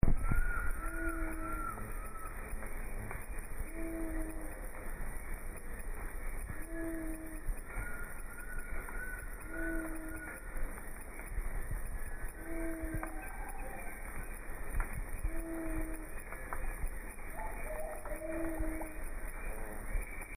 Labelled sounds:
Ruddy Quail-Dove (Geotrygon montana)
- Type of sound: song
- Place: Porto Velho, Rondônia, Brazil
- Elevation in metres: 100
- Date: 2011-10-11 07:30